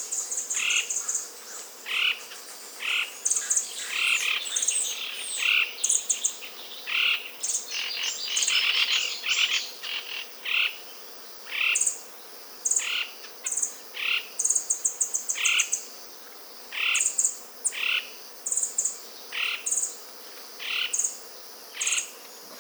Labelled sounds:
Blue Vanga (Cyanolanius madagascarinus)
- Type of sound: call